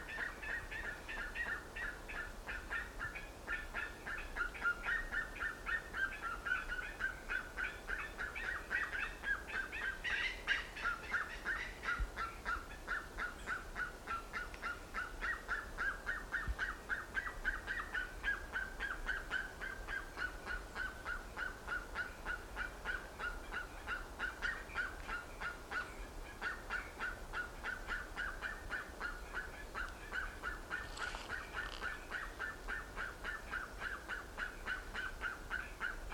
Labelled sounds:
Andean Guan (Penelope montagnii)